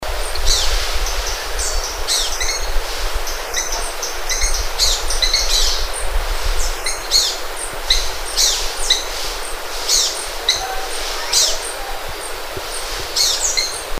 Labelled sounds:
Red-legged Honeycreeper (Cyanerpes cyaneus)
- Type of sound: chamado
- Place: RPPN Pacatuba, Sape-PB, Paraíba, Brazil
- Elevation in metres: 85
- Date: 2013-11-18 10:15
- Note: habitat:Mata Atlântica; recorder:Sony; microphone:Olimpus; volume setting:automático; weather:Ensolarado